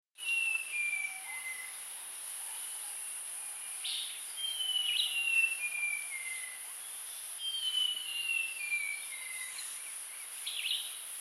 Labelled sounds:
Moustached Babbler (Malacopteron magnirostre)
- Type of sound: call, song
- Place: Bukit Teresek, Malaysia National Park (near Kuala Tahan), Pahang, Malaysia
- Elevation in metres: 320
- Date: 2005-02-24 08:53
- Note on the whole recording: song descending